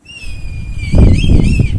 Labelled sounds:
Red Kite (Milvus milvus)
- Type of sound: call, flight call
- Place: Abay, Spain
- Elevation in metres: 800
- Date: 2023-04-10 18:00
- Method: in the hand